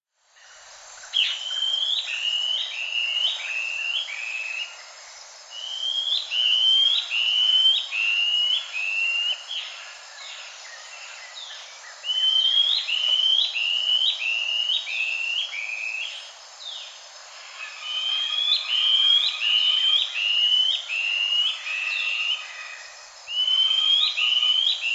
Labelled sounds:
White-throated Antbird (Oneillornis salvini)
- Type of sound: song
- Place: Pantiacolla Lodge, Madre de Dios, Peru
- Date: 2009-07-27 16:00
- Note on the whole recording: ID certainty 100%. (Archiv. tape 545 side A track 90 seq. A)